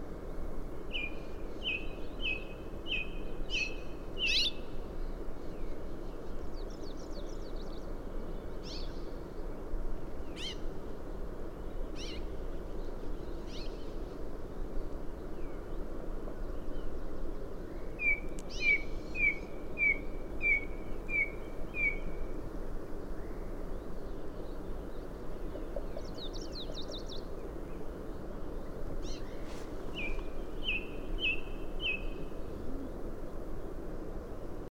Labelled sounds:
Chestnut Thrush (Turdus rubrocanus)
- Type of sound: song
- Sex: male
- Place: Wolong-Balangshan Rd, tunnel area, Sichuan, China
- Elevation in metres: 3500
- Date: 2014-06-10 10:00